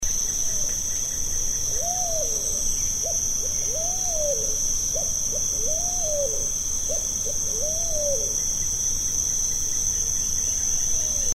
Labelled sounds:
Pale-vented Pigeon (Patagioenas cayennensis)
- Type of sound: song
- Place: Puerto Libertador, Córdoba, Colombia
- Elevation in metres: 90
- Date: 2016-10-19 08:10